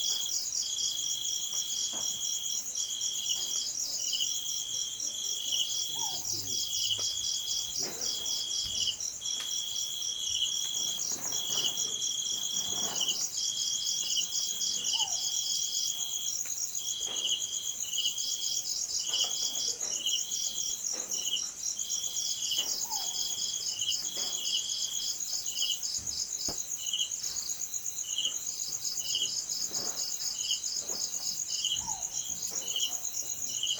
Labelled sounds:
Collared Scops Owl (Otus lettia)
- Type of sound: song